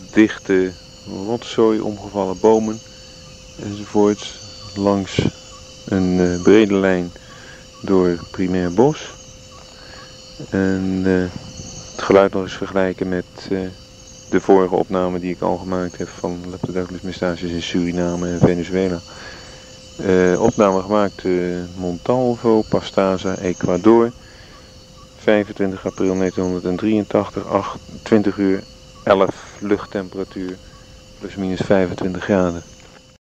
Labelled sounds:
Leptodactylus mystaceus